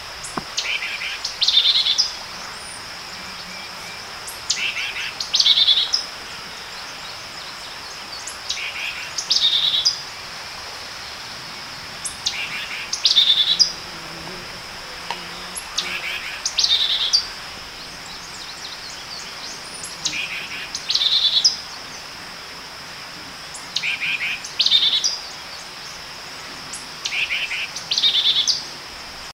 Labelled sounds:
White-eyed Vireo (Vireo griseus)
- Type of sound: song